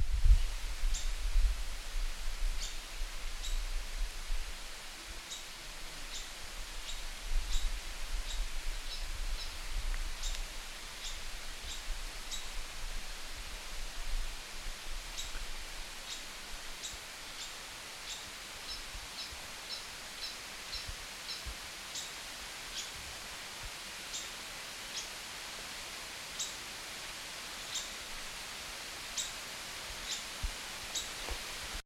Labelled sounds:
Ochre-bellied Flycatcher (Mionectes oleagineus)
- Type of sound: song